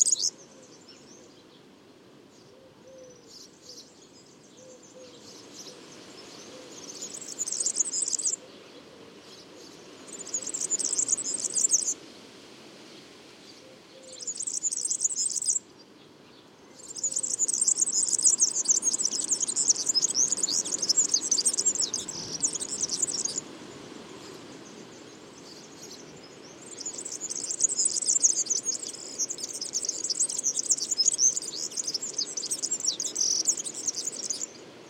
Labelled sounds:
European Serin (Serinus serinus)
- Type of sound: song